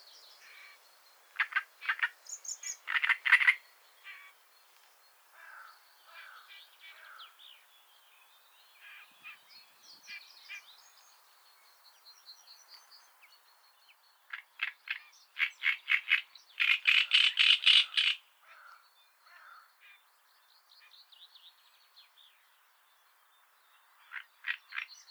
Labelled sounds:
Great Reed Warbler (Acrocephalus arundinaceus)
- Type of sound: song